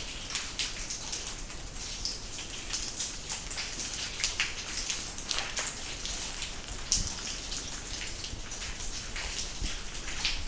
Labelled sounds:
White-rumped Swiftlet (Aerodramus spodiopygius)
- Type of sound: echolocation clicks